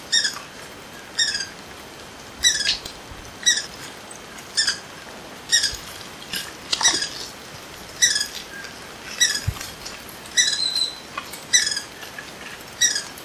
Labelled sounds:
Brazilian Ruby (Clytolaema rubricauda)
- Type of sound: song
- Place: Sede Ornithos, Morretes, Paraná, Brazil
- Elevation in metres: 20
- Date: 2019-04-17 8:26